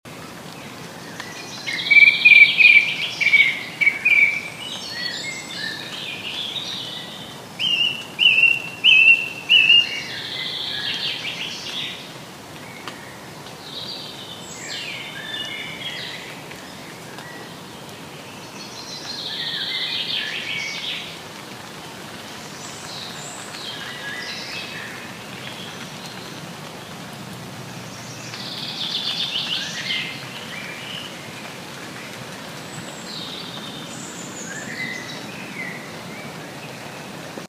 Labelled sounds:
Song Thrush (Turdus philomelos)
- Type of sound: call, song
- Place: Oder-Spree (near Grünheide (Mark)), Brandenburg, Germany
- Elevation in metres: 40
- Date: 2017-05-07 17:30
- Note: right next to a graveyard, main sound and mix of song birds